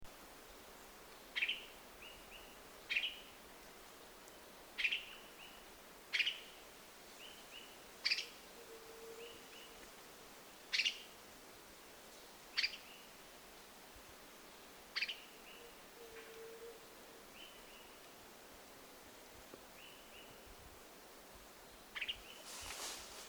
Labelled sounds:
Flame-colored Tanager (Piranga bidentata)
- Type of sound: call
- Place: Sitorijaqui, Sonora, Mexico
- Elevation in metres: 950
- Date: 2013-12-18 08:00
- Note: Calling from riparian drainage